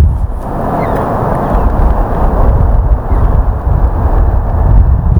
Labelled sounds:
Mountain Bluebird (Sialia currucoides)
- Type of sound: flight call
- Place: Griffith Park (near Los Angeles), Los Angeles County, California, United States
- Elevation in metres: 260
- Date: 2023-11-04 08:00